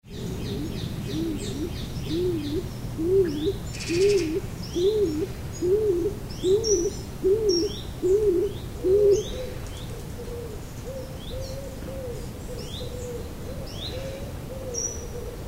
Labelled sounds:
Stock Dove (Columba oenas)
- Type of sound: song